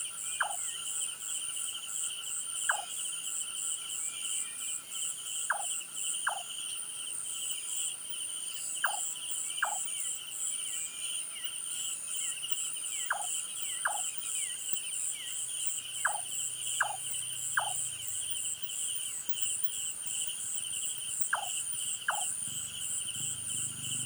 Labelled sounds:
Large-tailed Nightjar (Caprimulgus macrurus)
- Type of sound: song